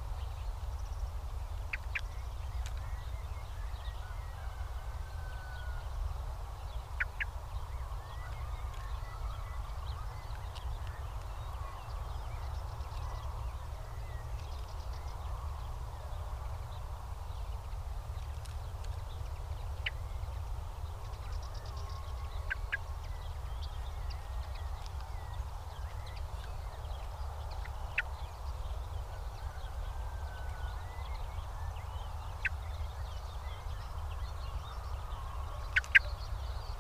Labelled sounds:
Common Blackbird (Turdus merula)
- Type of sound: call